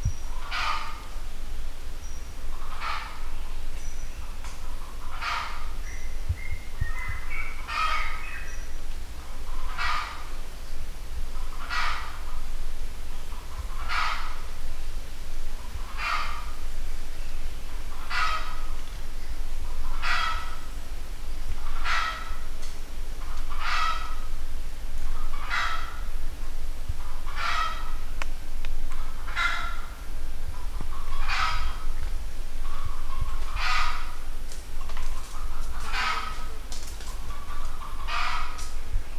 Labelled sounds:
Red Junglefowl (Gallus gallus)
- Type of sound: call
- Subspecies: gallus
- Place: Seima Biodiversity Conservation Area - trails behind HQ, Cambodia
- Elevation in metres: 150
- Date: 2012-03-18 10:00
- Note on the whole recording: Natural calls but bird not seen (a male seen a little later)